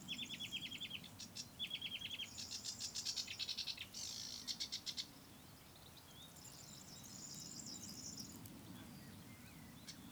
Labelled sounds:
Sedge Warbler (Acrocephalus schoenobaenus)